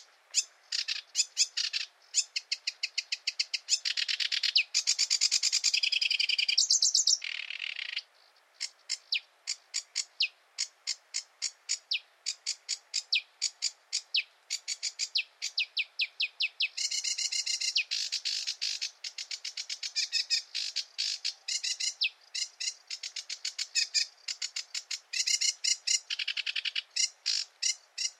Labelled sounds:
Sedge Warbler (Acrocephalus schoenobaenus)
- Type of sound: song